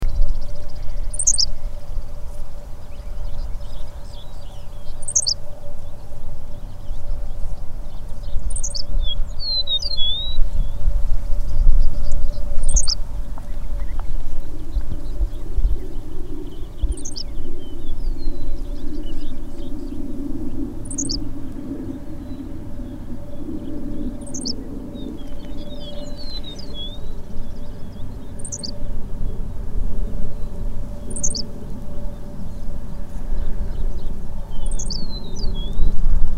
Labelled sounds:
Henslow's Sparrow (Centronyx henslowii)
- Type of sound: song
- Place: Konza Prairie Nature Preserve, Riley County, Kansas, United States
- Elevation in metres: 320
- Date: 2017-05-12 08:13
- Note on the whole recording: Natural song from bird in tallgrass prairie